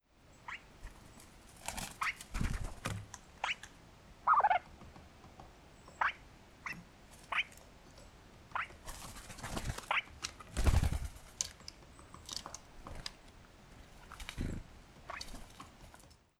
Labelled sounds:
Siberian Jay (Perisoreus infaustus)
- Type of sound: call
- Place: Stor-Bränntjärnmyran, Vindeln Municipality, Västerbottens län, Sweden
- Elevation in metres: 220
- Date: 2021-09-29 16:00